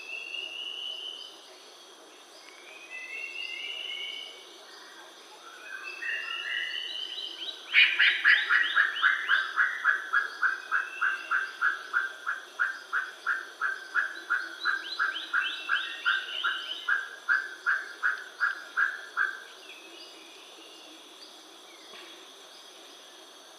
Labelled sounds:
Malayan Peacock-Pheasant (Polyplectron malacense)
- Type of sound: call